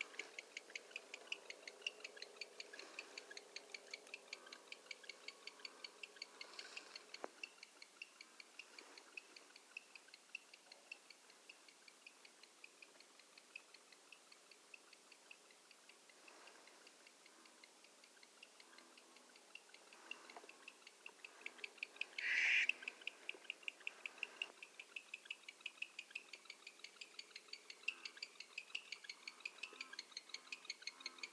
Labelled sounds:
American Barn Owl (Tyto furcata)
- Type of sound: call